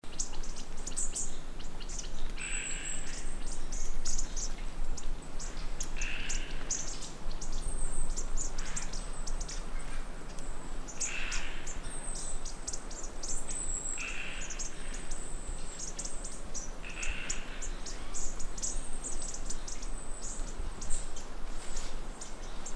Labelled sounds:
American Bushtit (Psaltriparus minimus)
- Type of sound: call
- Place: Pedder Bay, Metchosin, Vancouver Island, BC, Canada
- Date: 2012-10-10 09:38